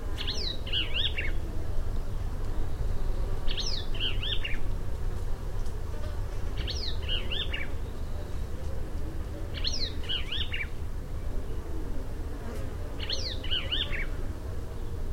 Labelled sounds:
Slaty Vireo (Vireo brevipennis)
- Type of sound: song